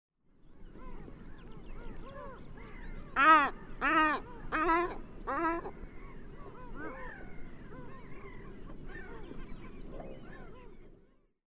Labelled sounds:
Pallas's Gull (Ichthyaetus ichthyaetus)
- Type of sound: call
- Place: Maishukur, Kazakhstan
- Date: 2023-05-28 11:00